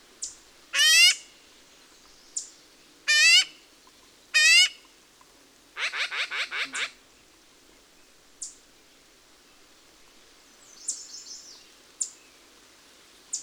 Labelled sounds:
Black-billed Magpie (Pica hudsonia)
- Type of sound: call